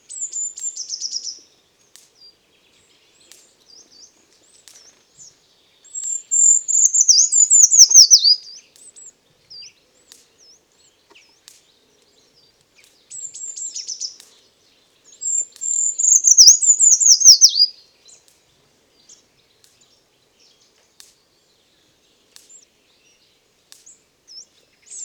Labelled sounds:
Eurasian Treecreeper (Certhia familiaris)
- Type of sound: song